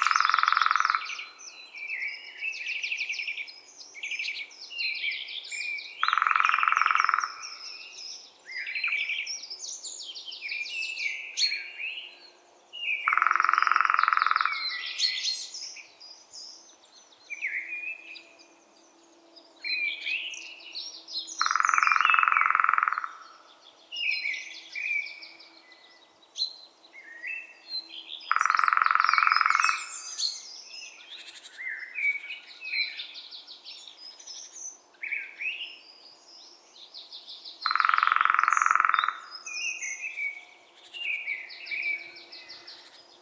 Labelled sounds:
Lesser Spotted Woodpecker (Dryobates minor)
- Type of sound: drumming